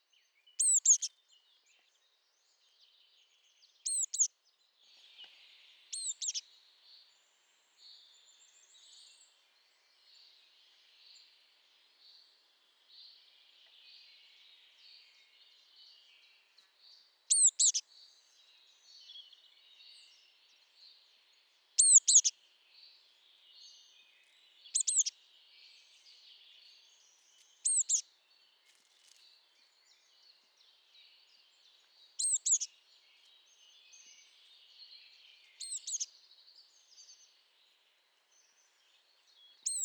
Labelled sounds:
European Crested Tit (Lophophanes cristatus)
- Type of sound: begging call